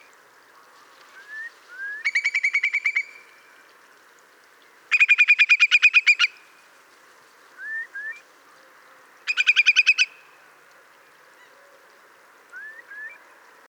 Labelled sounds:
Eurasian Whimbrel (Numenius phaeopus)
- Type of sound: flight call
- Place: Plouézec, Côtes-d'Armor, Bretagne, France
- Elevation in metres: 50
- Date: 2015-08-15